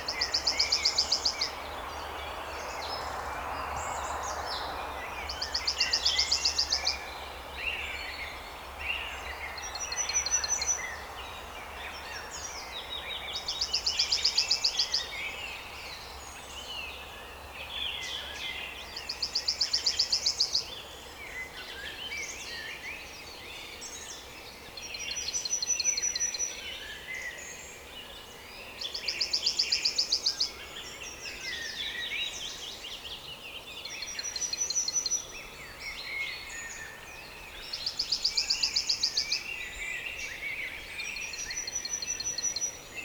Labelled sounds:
Yellowhammer (Emberiza citrinella)
- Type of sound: song